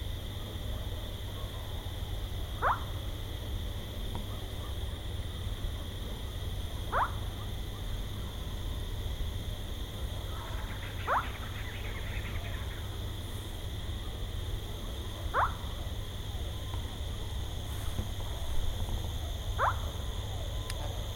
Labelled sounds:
Indian Scops Owl (Otus bakkamoena)